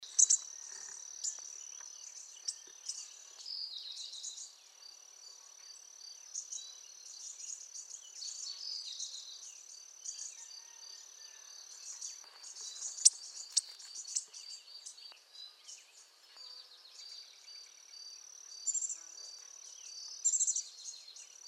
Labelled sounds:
American Bushtit (Psaltriparus minimus)
- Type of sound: call
- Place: Mesa El Campanero, Yécora, Sonora, Mexico
- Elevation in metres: 1900
- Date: 2018-07-30 05:33
- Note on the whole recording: calls from a flock of about eight; several intervals shortened; variety of calls and "song"